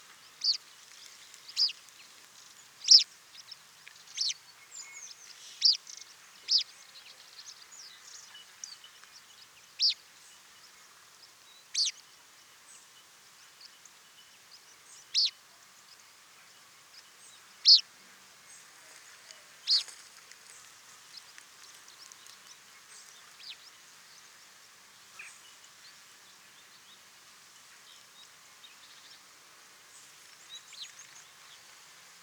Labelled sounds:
Richard's Pipit (Anthus richardi)
- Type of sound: flight call
- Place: Arrondissement d'Arles (near Saint-Martin-de-Crau), Bouches-du-Rhone, Provence-Alpes-Côte d'Azur, France
- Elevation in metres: 30
- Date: 2022-11-11 09:00